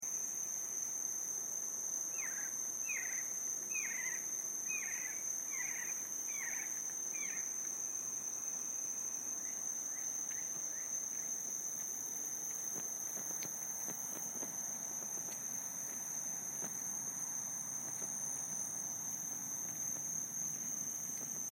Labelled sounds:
Eastern Screech Owl (Megascops asio)
- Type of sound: call
- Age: adult
- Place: Austin, Travis County, Texas, United States
- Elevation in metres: 200
- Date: 2019-07-22 05:30